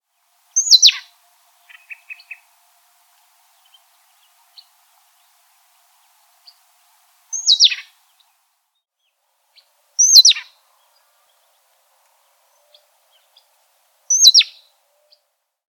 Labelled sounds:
Ashy Tit (Melaniparus cinerascens)
- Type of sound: call
- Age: adult
- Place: Ditsobotla Local Municipality (near Dupperspos), Ngaka Modiri Molema, North West, South Africa
- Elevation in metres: 1500
- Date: 2021-06-24 08:00
- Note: Calling single note while foraging in tree